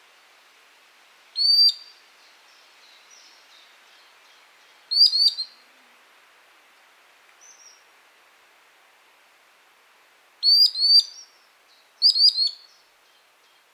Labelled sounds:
Common Sandpiper (Actitis hypoleucos)
- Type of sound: alarm call